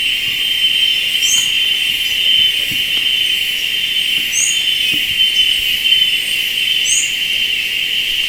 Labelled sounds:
Flame-crested Tanager (Loriotus cristatus)
- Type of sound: call
- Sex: male
- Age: adult
- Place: Taquaral de Goiás, Taquaral de Goiás, Goiás, Brazil
- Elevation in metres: 750
- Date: 2021-10-21 9:09